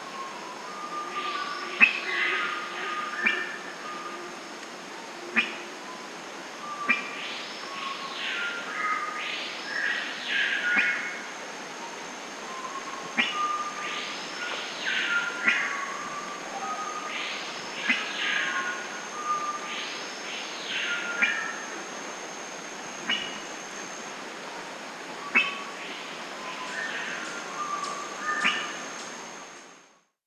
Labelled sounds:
Razor-billed Curassow (Mitu tuberosum)
- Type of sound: call